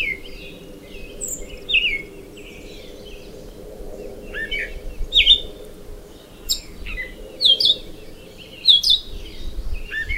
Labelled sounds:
Grey Catbird (Dumetella carolinensis)
- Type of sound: song